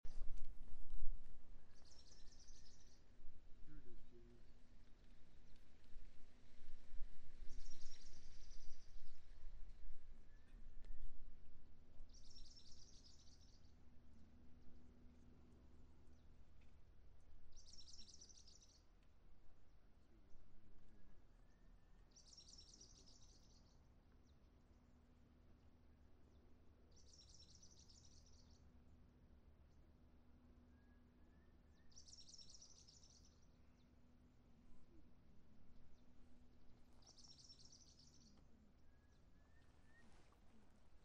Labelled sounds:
Grey-bellied Flowerpiercer (Diglossa carbonaria)
- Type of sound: song
- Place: Bosque Siberia, Santa Cruz, Bolivia
- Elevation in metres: 2600
- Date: 2016-09-09 10:30